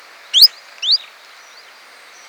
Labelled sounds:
Common Chiffchaff (Phylloscopus collybita)
- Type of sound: call
- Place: Lège-Cap-Ferret, Gironde, Nouvelle-Aquitaine, France
- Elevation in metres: 10
- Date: 2019-10-22 09:00